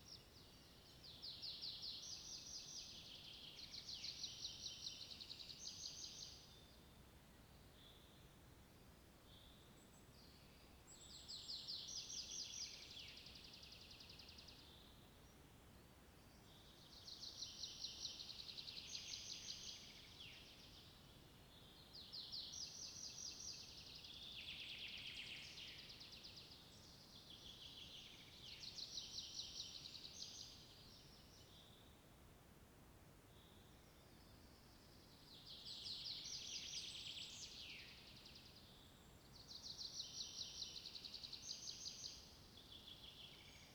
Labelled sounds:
Tree Pipit (Anthus trivialis)
- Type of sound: song